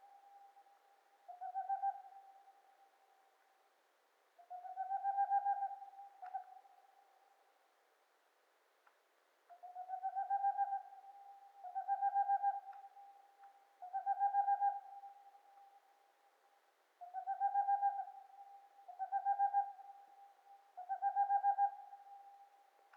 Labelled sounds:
Boreal Owl (Aegolius funereus)
- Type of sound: song